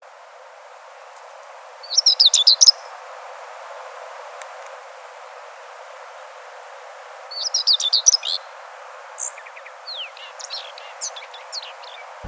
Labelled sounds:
Common Whitethroat (Curruca communis)
- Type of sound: song
- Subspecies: rubicola
- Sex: male
- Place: Zhabagly, Tulkibas, South Kazakhstan, Kazakhstan
- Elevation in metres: 2200
- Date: 2014-05-14 09:30